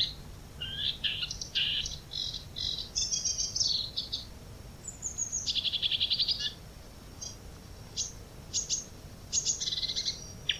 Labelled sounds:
Marsh Warbler (Acrocephalus palustris)
- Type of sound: song